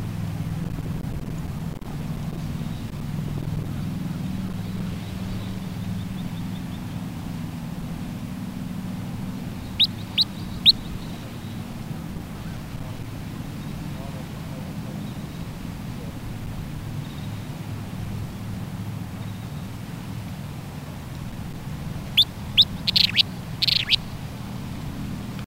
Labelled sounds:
Wilson's Plover (Charadrius wilsonia)